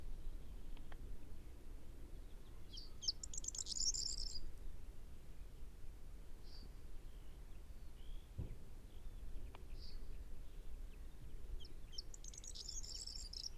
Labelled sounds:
Corn Bunting (Emberiza calandra)
- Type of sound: song
- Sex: male
- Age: adult
- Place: Ryedale District, (near West Lutton), North Yorkshire, England, United Kingdom
- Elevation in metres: 100
- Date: 2021-04-09 07:24